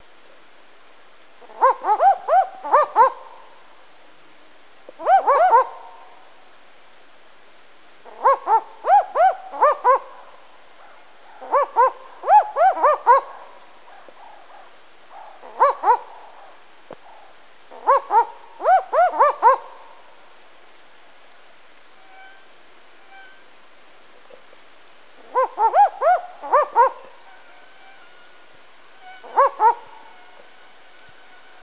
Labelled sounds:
Barking Owl (Ninox connivens)
- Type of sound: song
- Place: Wayau, Indonesia
- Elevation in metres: 8
- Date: 2019-08-28 18:42